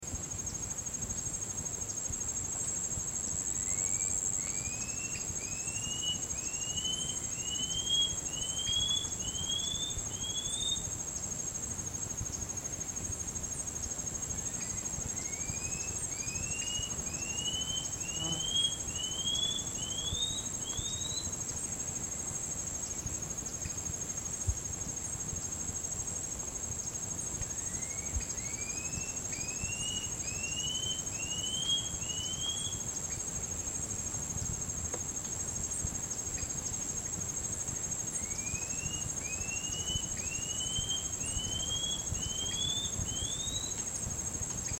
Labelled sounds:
Common Scale-backed Antbird (Willisornis poecilinotus)
- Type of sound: song
- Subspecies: duidae
- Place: San Carlos del Rio Negro, Amazonas, Venezuela
- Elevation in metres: 119
- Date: 1985-09-13